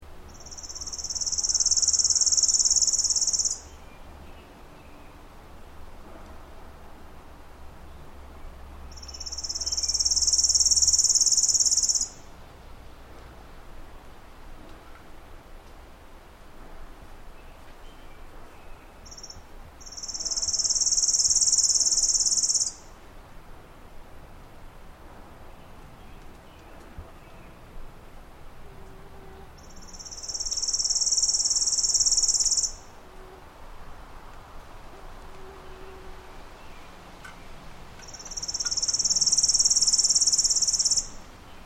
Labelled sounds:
Worm-eating Warbler (Helmitheros vermivorum)
- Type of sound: song
- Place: Mansfield Hollow State Park, Mansfield, Tolland County, Connecticut, United States
- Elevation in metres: 90
- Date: 2014-06-15 07:00
- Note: Singing from 2 meters up, hemlock-hardwood forest, on a slope, natural conditions